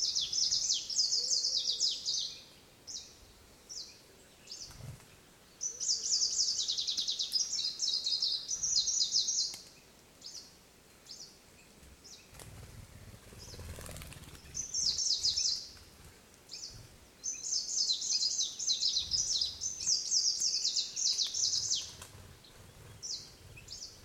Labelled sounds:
Greenish Warbler (Phylloscopus trochiloides)
- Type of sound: song